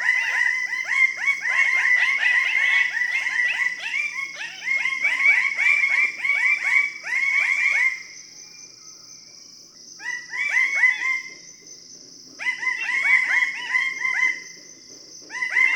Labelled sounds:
Red Bird-of-paradise (Paradisaea rubra)
- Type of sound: song